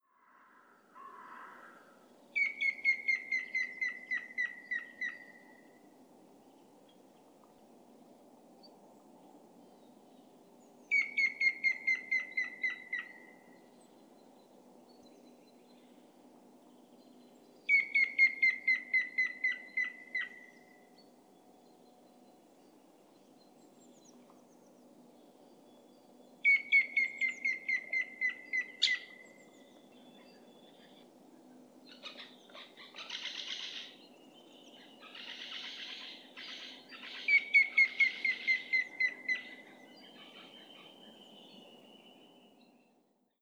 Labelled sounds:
Grey-headed Woodpecker (Picus canus)
- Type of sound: song
- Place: Baggböle, Umeå, Västerbottens län, Sweden
- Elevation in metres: 10
- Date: 2017-03-12 09:00